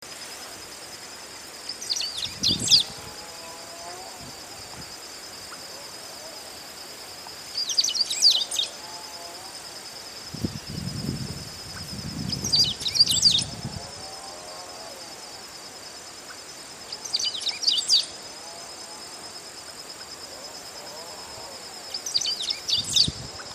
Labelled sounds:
Pampa Finch (Embernagra platensis)
- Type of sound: song
- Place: Araranguá, Araranguá, Santa Catarina, Brazil
- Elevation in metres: 10
- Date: 2011-07-26 09:00